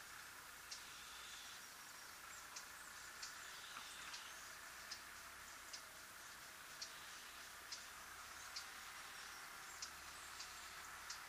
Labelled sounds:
Eurasian Blackcap (Sylvia atricapilla)
- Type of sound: call